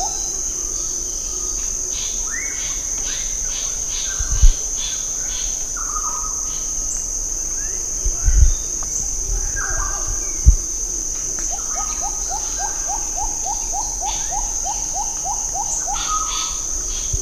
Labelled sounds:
Amboyna Cuckoo-Dove (Macropygia amboinensis)
- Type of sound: song